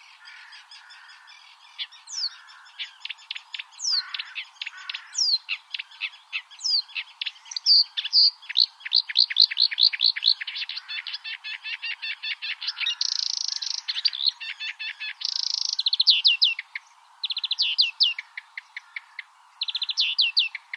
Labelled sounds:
Marsh Warbler (Acrocephalus palustris)
- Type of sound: song